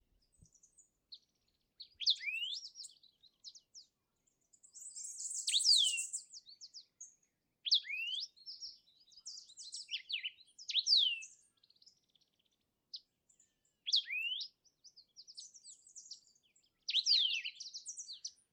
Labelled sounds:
Cuban Vireo (Vireo gundlachii)
- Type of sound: song
- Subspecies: gundlachii
- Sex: male, uncertain
- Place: camino a la isleta, El Rosario, Puerto Esperanza, Viñales, Pinar del Río, Cuba
- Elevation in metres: 20
- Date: 2021-03-17 09:30
- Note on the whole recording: a pair moving toguether, male suppossed singing, song type II